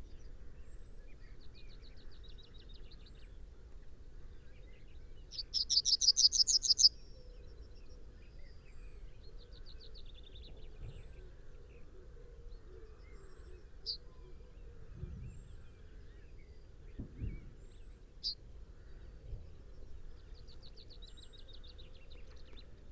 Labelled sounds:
Yellowhammer (Emberiza citrinella)
- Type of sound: song